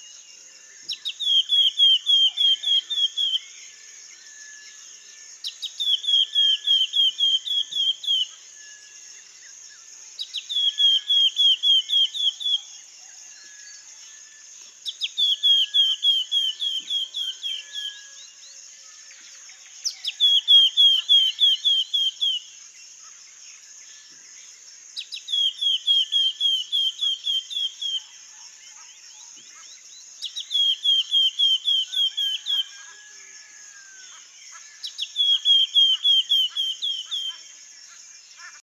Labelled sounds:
White-browed Scrub Robin (Cercotrichas leucophrys)
- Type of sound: song